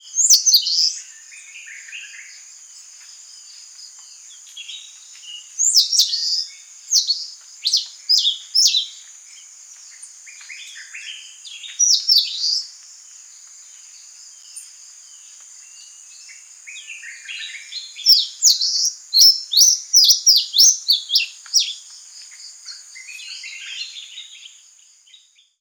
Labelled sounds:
Eastern Crowned Warbler (Phylloscopus coronatus)
- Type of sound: song
- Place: Rifle Range Link, CCNR, Singapore
- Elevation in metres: 50
- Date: 2020-02-26 08:30